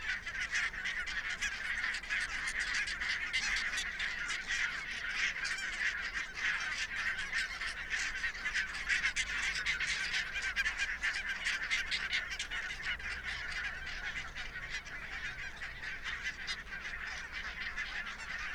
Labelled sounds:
Barnacle Goose (Branta leucopsis)